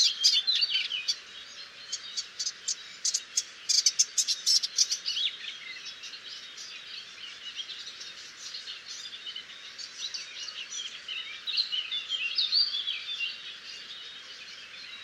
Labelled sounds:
Eastern Olivaceous Warbler (Iduna pallida)
- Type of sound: song